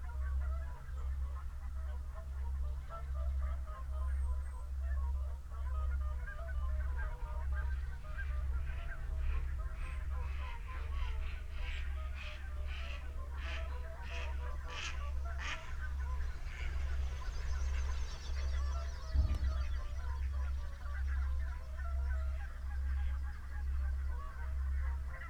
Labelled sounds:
Barnacle Goose (Branta leucopsis)